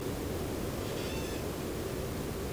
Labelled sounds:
Eurasian Jay (Garrulus glandarius)
- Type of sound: call
- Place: Ayrens, Cantal, Auvergne-Rhône-Alpes, France
- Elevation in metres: 600
- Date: 2020-03-24 23:13